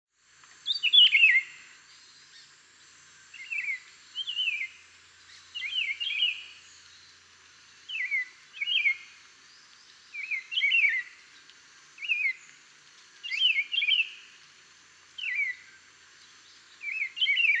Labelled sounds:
Buff-throated Saltator (Saltator maximus)
- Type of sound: song
- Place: Colakreek, Para, Suriname
- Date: 2014-03-22 10:30